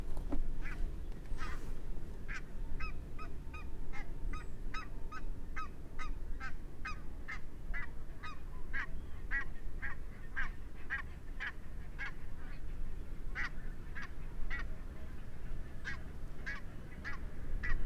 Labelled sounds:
Barnacle Goose (Branta leucopsis)
- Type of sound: call, flight call
- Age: adult
- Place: Ruthwell, Dumfries and Galloway, Scotland, United Kingdom
- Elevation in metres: 10
- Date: 2022-02-03 08:02